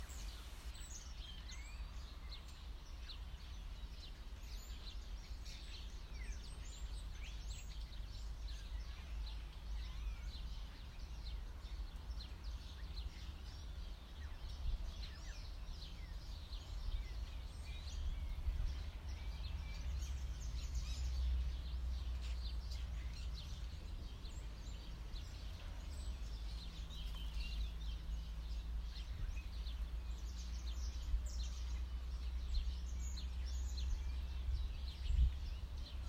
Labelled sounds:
Common Starling (Sturnus vulgaris)
- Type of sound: song
- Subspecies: granti
- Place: Terceira Island, Açores, Portugal
- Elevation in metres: 190
- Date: 2019-07-18 08:00